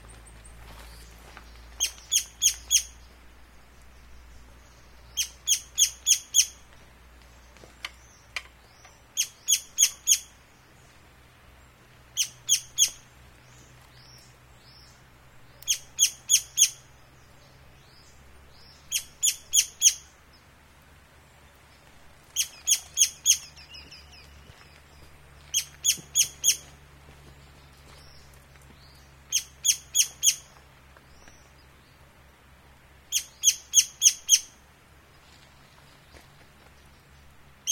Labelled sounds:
Streak-capped Treehunter (Thripadectes virgaticeps)
- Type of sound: song